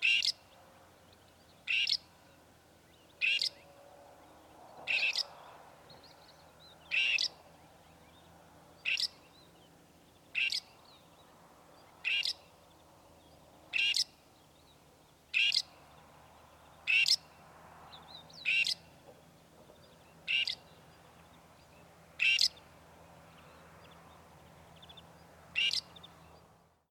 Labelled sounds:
Great Grey Shrike (Lanius excubitor)
- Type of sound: song